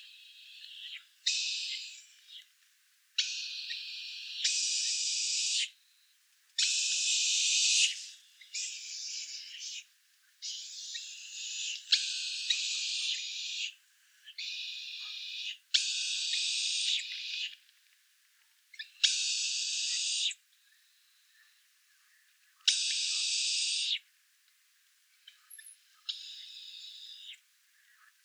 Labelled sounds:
Short-eared Owl (Asio flammeus)
- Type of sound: begging call